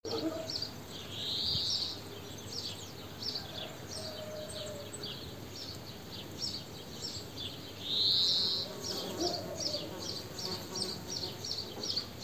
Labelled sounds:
European Greenfinch (Chloris chloris)
- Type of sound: song
- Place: Cuenca Alta del Manzanares (near Soto del Real), Madrid, Comunidad de Madrid, Spain
- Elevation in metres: 950
- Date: 2020-05-29 13:38